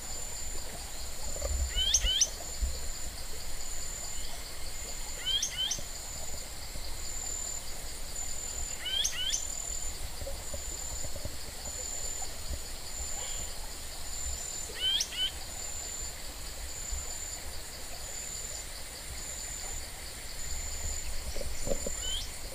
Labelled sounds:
Buff-vented Bulbul (Iole crypta)
- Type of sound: call